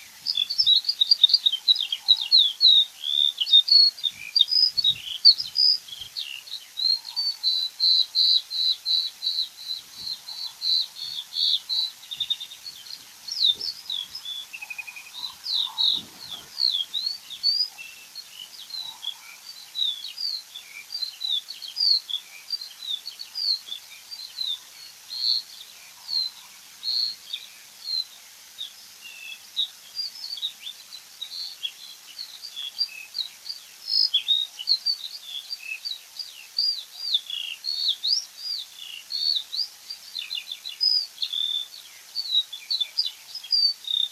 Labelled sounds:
Eurasian Skylark (Alauda arvensis)
- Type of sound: song